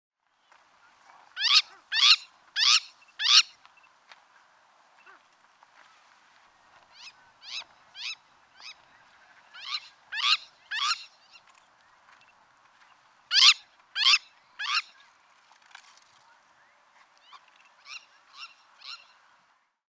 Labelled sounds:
Spot-breasted Lapwing (Vanellus melanocephalus)
- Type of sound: call
- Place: Dinsho wetlands, Ethiopia
- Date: 2015-12-09 13:00